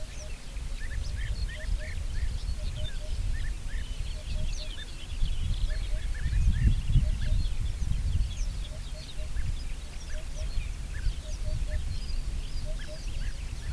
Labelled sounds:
Eurasian Hoopoe (Upupa epops)
- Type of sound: song